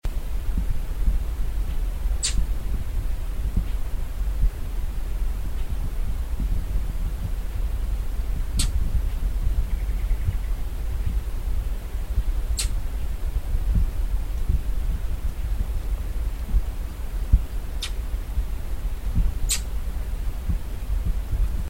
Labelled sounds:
Rufous Gnateater (Conopophaga lineata)
- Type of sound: call
- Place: Serra do Mar State Park. Curucutú, Brazil
- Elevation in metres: 800
- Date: 2011-03-10 06:30